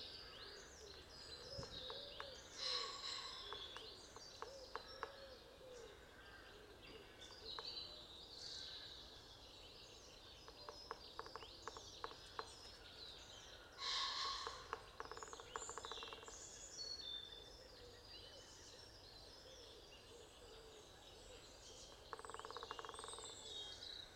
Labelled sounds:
European Green Woodpecker (Picus viridis)